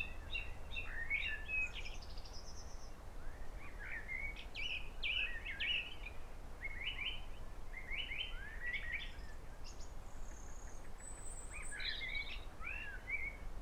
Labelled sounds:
Common Blackbird (Turdus merula)
- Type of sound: song